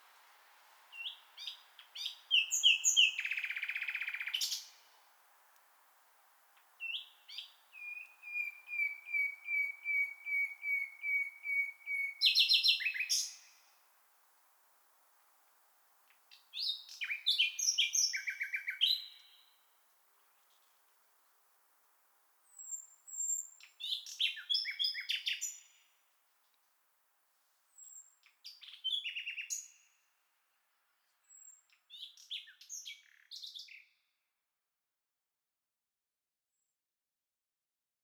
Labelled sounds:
Common Nightingale (Luscinia megarhynchos)
- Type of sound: song